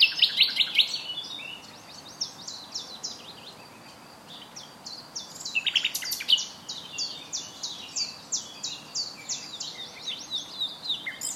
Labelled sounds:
Common Nightingale (Luscinia megarhynchos)
- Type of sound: song